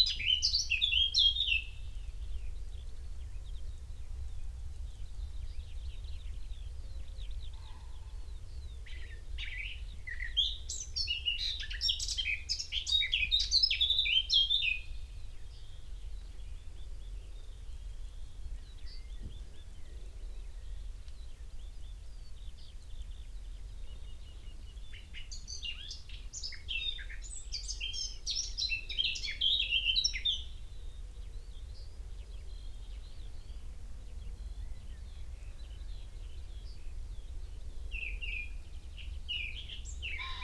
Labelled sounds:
Eurasian Blackcap (Sylvia atricapilla)
- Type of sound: song